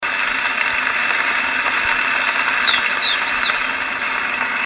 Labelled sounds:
Grey-breasted Flycatcher (Lathrotriccus griseipectus)
- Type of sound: song
- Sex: male
- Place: El Oro: Reserva Buenaventura 9 km WNW Piñas, Ecuador
- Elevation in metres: 900
- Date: 1990-09-25